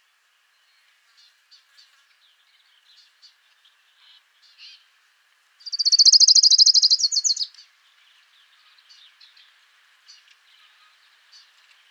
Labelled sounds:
Lucy's Warbler (Leiothlypis luciae)
- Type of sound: song